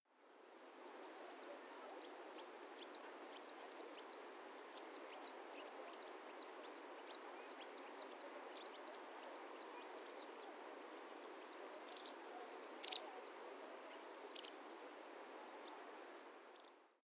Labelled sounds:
Western Yellow Wagtail (Motacilla flava)
- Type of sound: flight call
- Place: Gmina Rydzyna (near Dąbcze), leszczyński, Wielkopolskie, Poland
- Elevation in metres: 90
- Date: 2020-08-23 19:47